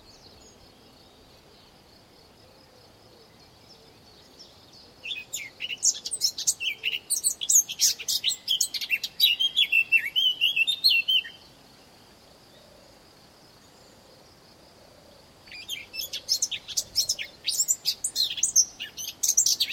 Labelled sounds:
Eurasian Blackcap (Sylvia atricapilla)
- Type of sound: song